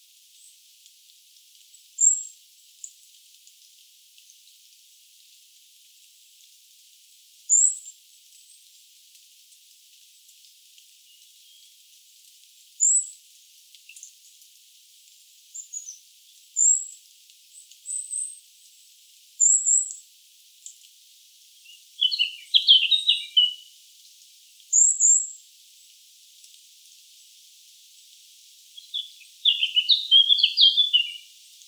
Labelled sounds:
Goldcrest (Regulus regulus)
- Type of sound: call